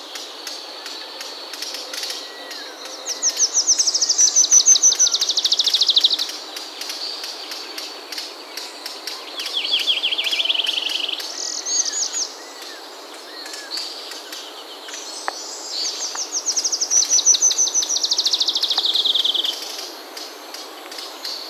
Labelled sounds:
Stripe-throated Jery (Neomixis striatigula)
- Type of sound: song